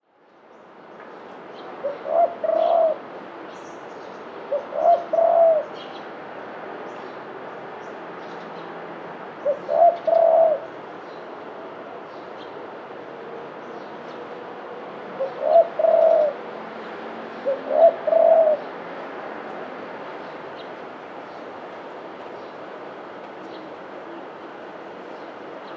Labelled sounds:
Spotted Dove (Spilopelia chinensis)
- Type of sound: song
- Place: Bangkok, Krung Thep Maha Nakhon, Thailand
- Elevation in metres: 10
- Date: 2018-09-20 10:30